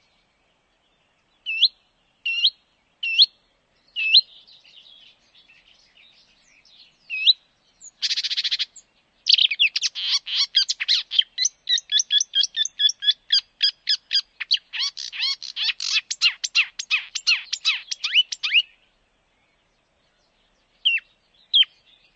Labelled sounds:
Marsh Warbler (Acrocephalus palustris)